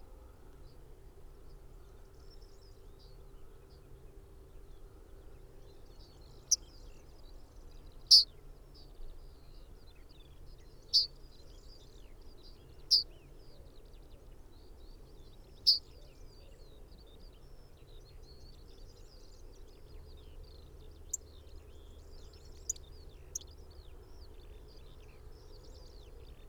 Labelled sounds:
Yellowhammer (Emberiza citrinella)
- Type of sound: call